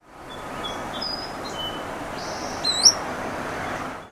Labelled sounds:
Pacific-slope Flycatcher (Empidonax difficilis)
- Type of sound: male position note
- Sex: male
- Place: Del Rey Oaks, Monterey County, California, United States
- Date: 2010-06-10 08:23